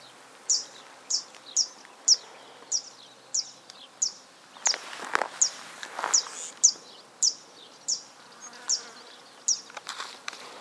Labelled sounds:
Zitting Cisticola (Cisticola juncidis)
- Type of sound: song
- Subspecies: juncidis
- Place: Peyia, Paphos, Cyprus
- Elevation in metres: 10
- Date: 2016-04-07 12:00